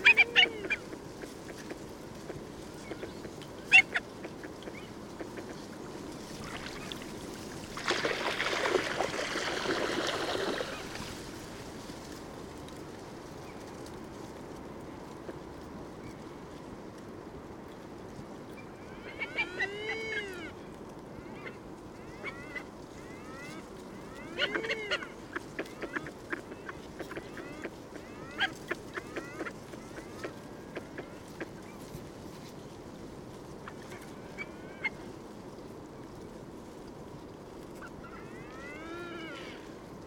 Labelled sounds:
Common Pochard (Aythya ferina)